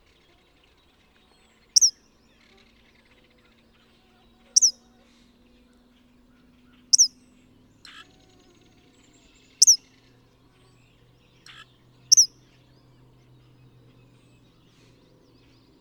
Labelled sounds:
Eastern Kingbird (Tyrannus tyrannus)
- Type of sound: call
- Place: Kettle Moraine State Park, South Unit, Waukesha Co., Wisconsin, United States
- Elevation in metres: 270
- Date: 2010-07-11 07:00